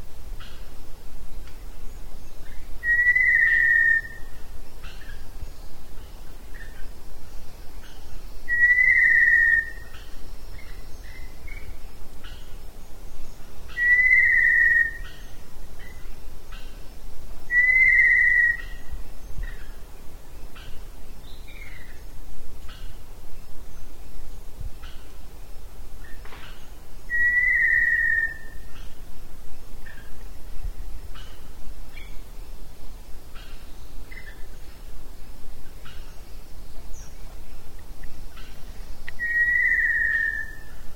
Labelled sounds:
Little Tinamou (Crypturellus soui)
- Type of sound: song